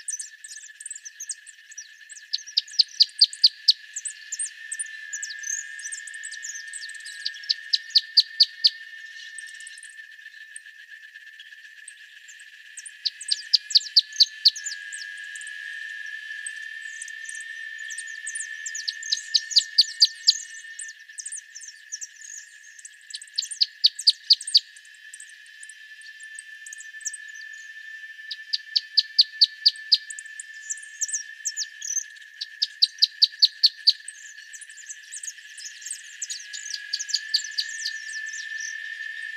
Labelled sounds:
Bolivian Earthcreeper (Tarphonomus harterti)